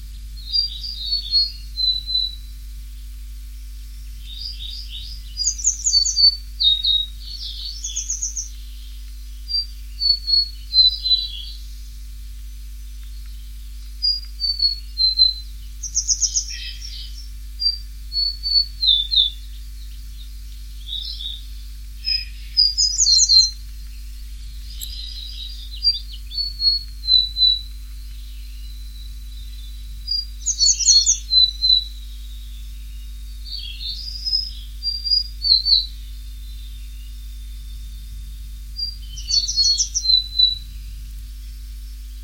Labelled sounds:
Large-billed Leaf Warbler (Phylloscopus magnirostris)
- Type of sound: song
- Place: Foping Nature Reserve, Qinling Mountains, Shaanxi, China
- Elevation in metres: 1600
- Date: 2015-05-26 09:30